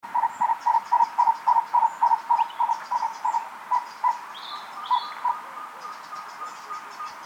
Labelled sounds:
Purple-crested Turaco (Gallirex porphyreolophus)
- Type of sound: call
- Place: Umlalazi NR, Mtunzini, KwaZulu-Natal, South Africa
- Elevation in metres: 20
- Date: 2016-04-10 08:30
- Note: Calls from a Purple-crested in the distance - these sounds are often given in flight between forest trees